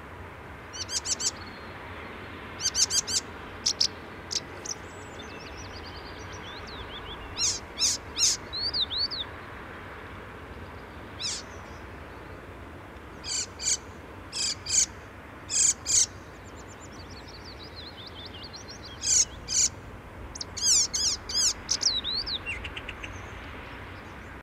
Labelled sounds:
Icterine Warbler (Hippolais icterina)
- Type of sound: song